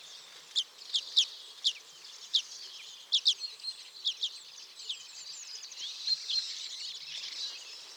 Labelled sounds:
Lesser Redpoll (Acanthis cabaret)
- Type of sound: flight call
- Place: Arbonne-la-Forêt, Seine-et-Marne, Île-de-France, France
- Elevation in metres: 80
- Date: 2021-01-31 08:00